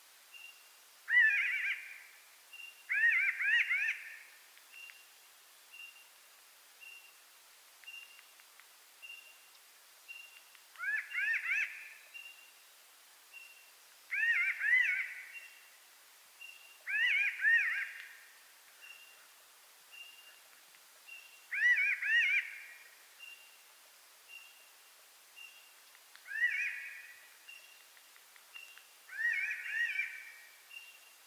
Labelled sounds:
Pinyon Jay (Gymnorhinus cyanocephalus)
- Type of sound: call